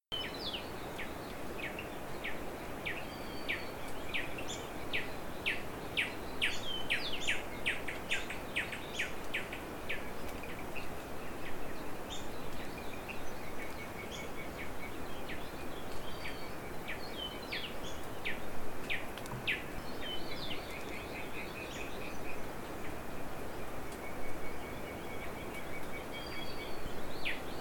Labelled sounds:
Variegated Bristle Tyrant (Pogonotriccus poecilotis)
- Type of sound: song
- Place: a 15 minutos caminando arriba de finca Fontibón, estribación morro La Perdedora, vereda Guadual, Coromoro, Santander, Colombia
- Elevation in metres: 2700
- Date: 2021-05-14 06:00